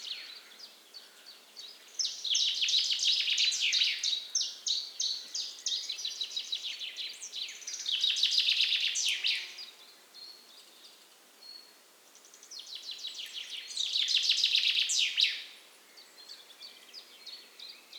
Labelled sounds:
Common Chaffinch (Fringilla coelebs)
- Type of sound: song